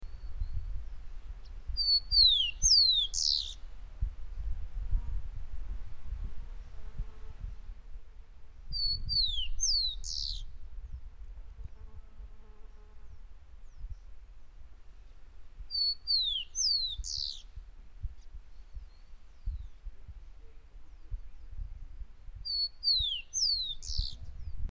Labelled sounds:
Rufous-collared Sparrow (Zonotrichia capensis)
- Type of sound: song
- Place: Jardin, Antioquia, Colombia
- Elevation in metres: 2900
- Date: 2008-02-09 12:05